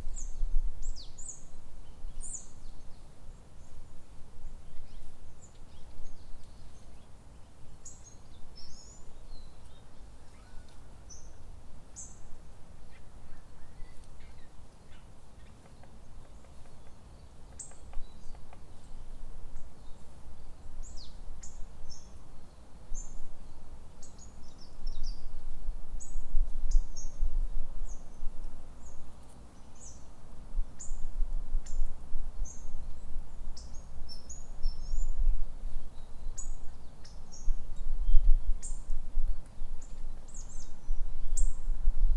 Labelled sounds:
Hawfinch (Coccothraustes coccothraustes)